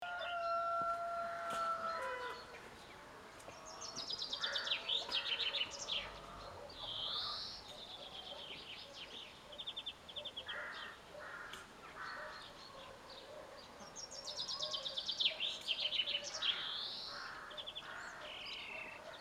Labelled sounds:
Common Chaffinch (Fringilla coelebs)
- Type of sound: call, song
- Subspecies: coelebs
- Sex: male
- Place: Toky, Pidvolochys'kyi district, Ternopil's'ka oblast, Ukraine
- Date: 2018-04-05 14:19